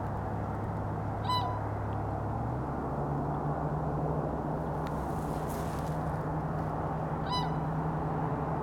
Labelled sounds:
Tundra Swan (Cygnus columbianus)
- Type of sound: call
- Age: adult
- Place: Potter Marsh Wildlife Viewing Boardwalk (near Anchorage), Anchorage Municipality, Alaska, United States
- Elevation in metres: 10
- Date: 2023-09-30 18:00
- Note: Small migrating flock of Tundra swans(8) mixed with some trumpeter swans(14). They were only around for a few days. Landed on water for a long period of time. Good Identification